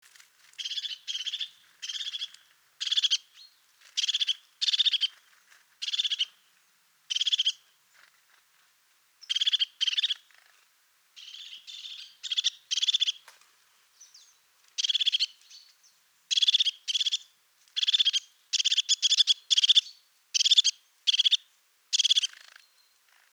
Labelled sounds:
European Crested Tit (Lophophanes cristatus)
- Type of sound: call, song
- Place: La Bâtie-des-Fonds, Drome, Rhone-Alpes, France
- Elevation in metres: 1300
- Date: 2013-11-02 16:30